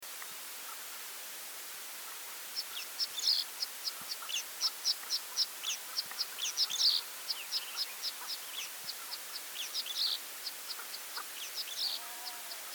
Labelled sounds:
Blyth's Pipit (Anthus godlewskii)
- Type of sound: song
- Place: Barig, rocky slopes, Nariinteel, Övörkhangai, Mongolia
- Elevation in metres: 2700
- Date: 2017-05-31 10:46